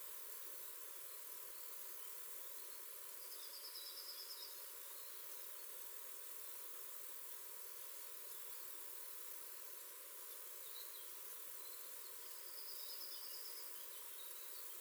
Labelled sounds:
Eurasian Blackcap (Sylvia atricapilla)
- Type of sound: song